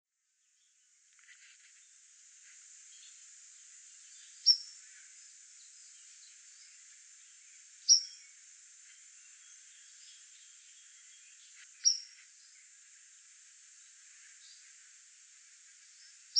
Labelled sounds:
Sharpe's Starling (Poeoptera sharpii)
- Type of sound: call
- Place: Gwassi Hills, Kenya
- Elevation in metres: 2000
- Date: 2012-02-21 13:30
- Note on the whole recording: Call notes from a single bird in the canopy (~20m)